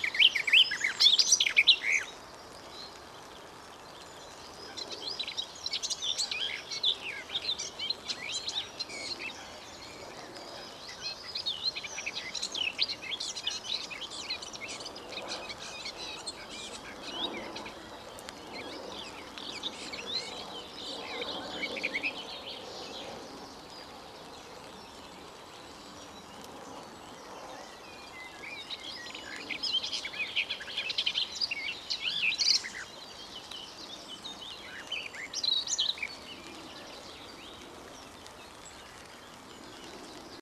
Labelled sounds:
Garden Warbler (Sylvia borin)